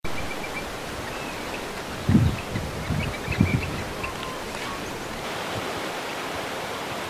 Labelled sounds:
Long-tailed Finch (Poephila acuticauda)
- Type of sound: call
- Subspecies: hecki
- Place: Holmes, Darwin Municipality, Northern Territory, Australia
- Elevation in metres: 10
- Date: 2015-06-30 10:00